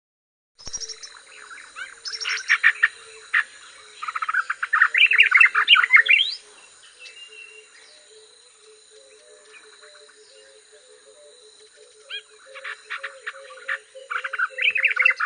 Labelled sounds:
Little Greenbul (Eurillas virens)
- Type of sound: song
- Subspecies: erythroptera
- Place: feeder road to Sushen Forest, Ghana
- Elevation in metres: 135
- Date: 2016-01-17 07:24